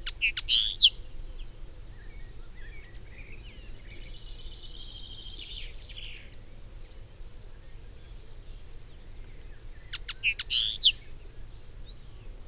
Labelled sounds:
Common Linnet (Linaria cannabina)
- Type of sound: song